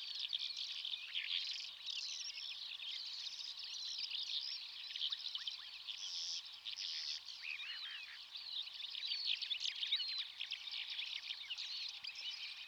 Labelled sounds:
Dupont's Lark (Chersophilus duponti)
- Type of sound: song